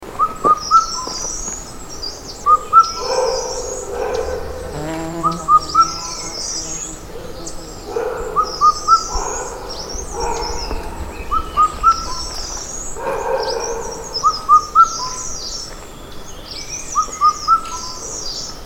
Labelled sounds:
Indian Cuckoo (Cuculus micropterus)
- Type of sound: song
- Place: Maheshkhan Near Bhowali, India
- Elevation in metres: 1700
- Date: 2016-04-23 08:30